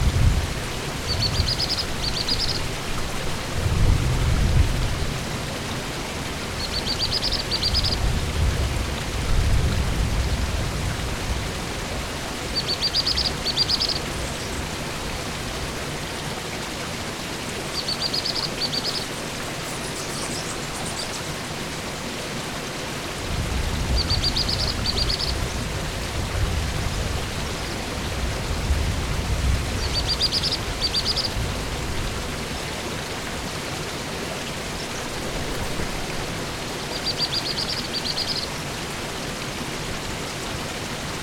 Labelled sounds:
Puna Thistletail (Asthenes helleri)
- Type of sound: song
- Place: Muñamachay, La Paz, BO, Bolivia
- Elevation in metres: 3450
- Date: 2006-10-02 06:36
- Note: track T1129. Habitat: Cloudforest (chusquea). Weather: Cold, overcast. Perch height: 2m. Distance to observer: 10m. Id-ed by: Sight. Sex of main vocalizer: ?. Number vocalizing: 2